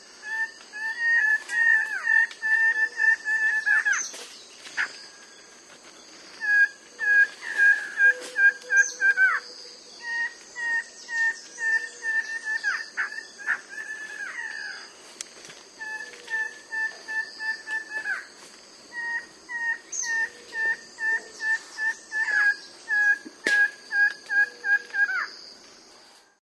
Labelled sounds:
Plain-winged Antshrike (Thamnophilus schistaceus)